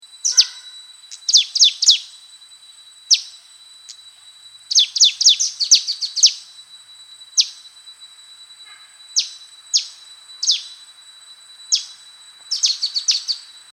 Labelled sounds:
Rufescent Prinia (Prinia rufescens)
- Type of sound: song
- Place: Ban Bang Thieo, Khao Nor Chuchi, Krabi, Thailand
- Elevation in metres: 80
- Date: 2002-04-09